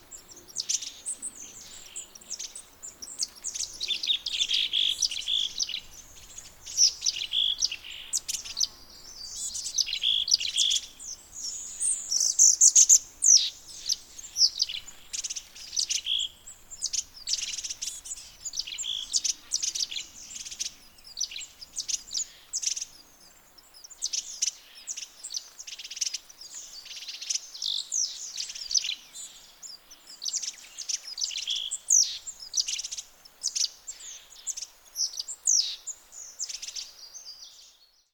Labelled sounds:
Mexican Chickadee (Poecile sclateri)
- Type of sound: call, song
- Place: Rustler Park, Chiricahua Mountains, Cochise County, Arizona, United States
- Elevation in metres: 2570
- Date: 2007-07-06 08:24
- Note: Jumble of songs and calls from a swirling flock of at least a dozen Mexican Chickadees. I take it that the peeta-dee is a song